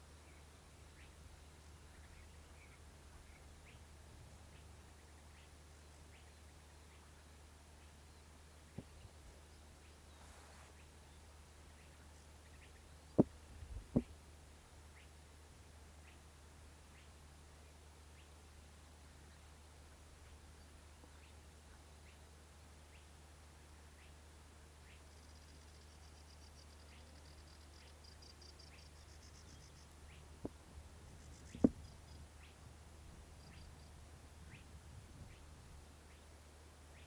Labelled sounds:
Spotted Crake (Porzana porzana)
- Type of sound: song